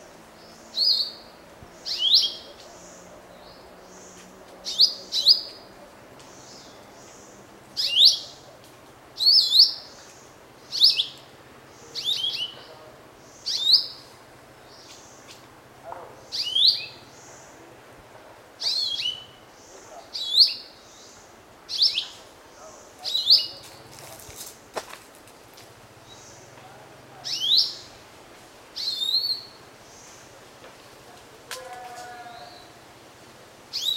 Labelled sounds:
Principe Seedeater (Crithagra rufobrunnea)
- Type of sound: call
- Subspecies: thomensis
- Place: Monteforte, Lembá, Sao Tome
- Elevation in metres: 40
- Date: 2016-08-04 16:00